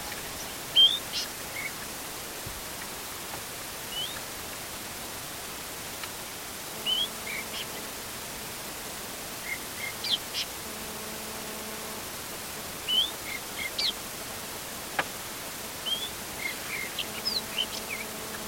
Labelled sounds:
Ant-eating Chat (Myrmecocichla formicivora)
- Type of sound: song
- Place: Graaff-Reinet, Western District, Eastern Cape, South Africa
- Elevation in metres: 800
- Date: 2019-01-15 08:00